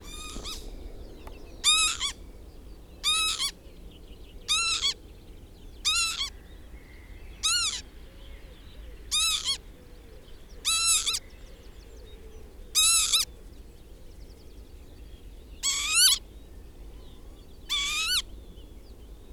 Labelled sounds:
Northern Lapwing (Vanellus vanellus)
- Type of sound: call, flight call
- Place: Ryedale District (near West Heslerton), North Yorkshire, England, United Kingdom
- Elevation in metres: 150
- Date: 2016-06-24 06:40